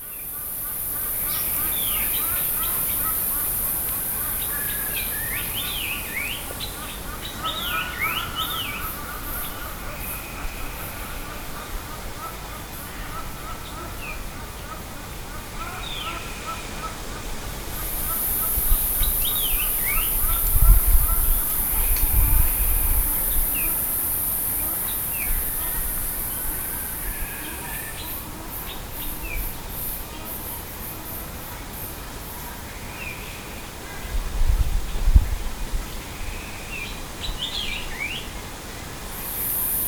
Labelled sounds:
Velvet-mantled Drongo (Dicrurus modestus)
- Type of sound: call
- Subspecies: coracinus
- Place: Mabira Forest Reserve (The Rain Forest Lodge), Buikwe district, Uganda
- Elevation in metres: 1300
- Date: 2013-06-15 16:45
- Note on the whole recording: Various calls by a single bird